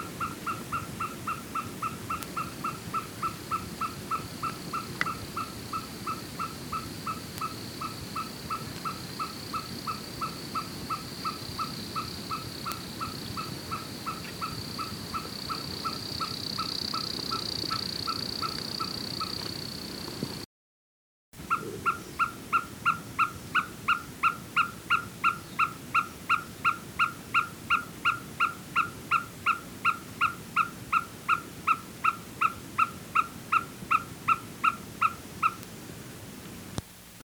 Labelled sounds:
Blackish Tapaculo (Scytalopus latrans)
- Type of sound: song